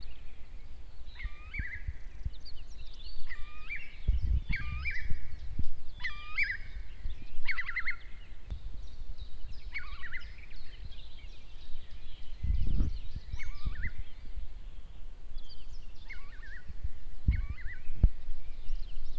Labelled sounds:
Eurasian Curlew (Numenius arquata)
- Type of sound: flight call
- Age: adult
- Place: Bashkino, Alexandrovsky District, Vladimirskaya oblast', Russian Federation
- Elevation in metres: 190
- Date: 2011-06-11 10:30